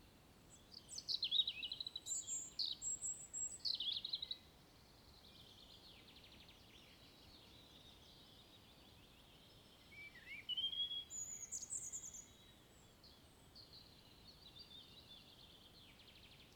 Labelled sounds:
European Robin (Erithacus rubecula)
- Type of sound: song
- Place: Gmina Leoncin (near Wilków Polski), Powiat nowodworski, Mazowieckie, Poland
- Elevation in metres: 70
- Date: 2019-07-05 06:00
- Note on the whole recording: Small village with dispersed buildings close to large forest complex. Recorder Zoom H1. No edit